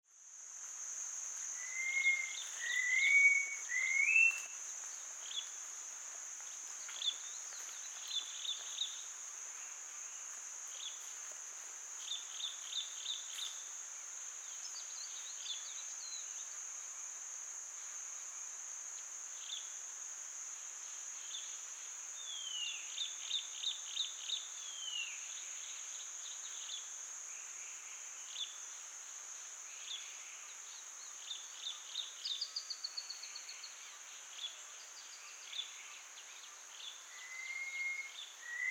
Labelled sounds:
Fraser's Rufous Thrush (Stizorhina fraseri)
- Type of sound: song
- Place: Kirimia, Semuliki National Park, Bundibugyo, Western Region, Uganda
- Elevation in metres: 700
- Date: 2015-03-09 10:11